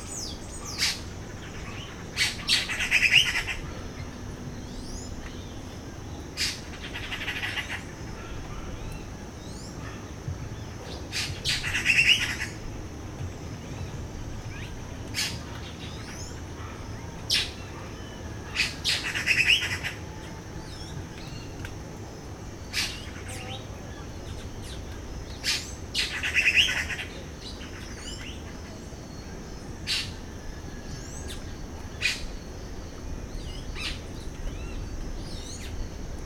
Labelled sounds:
Black-headed Saltator (Saltator atriceps)